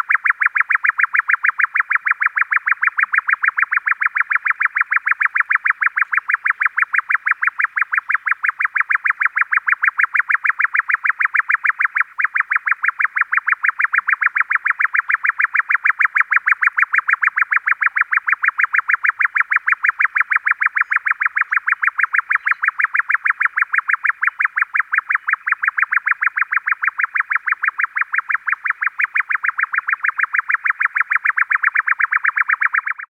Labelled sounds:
Slender-tailed Nightjar (Caprimulgus clarus)
- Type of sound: song